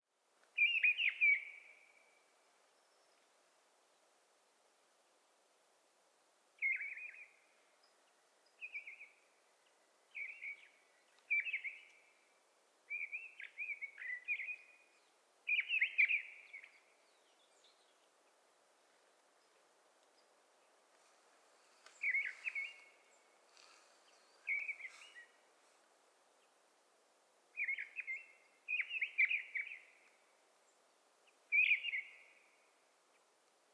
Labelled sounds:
Mistle Thrush (Turdus viscivorus)
- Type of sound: song
- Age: adult
- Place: Stolowe Mts. National Park, kłodzki, Województwo dolnośląskie, Poland
- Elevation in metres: 700
- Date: 2023-03-15 7:45
- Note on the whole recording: top of the spruce